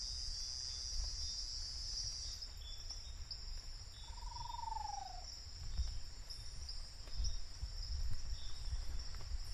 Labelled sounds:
Choco Screech Owl (Megascops centralis)
- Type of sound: song
- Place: agua clara, Buenaventura, Valle del Cauca, Colombia
- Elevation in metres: 150
- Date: 2018-07-20 06:00
- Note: Originally uploaded as ID unknown. 2 km north of Agua Clara lower Anchicaya